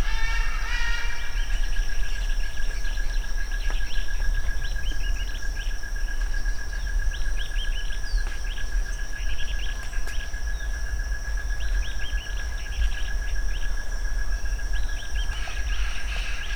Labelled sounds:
Military Macaw (Ara militaris)
- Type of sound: call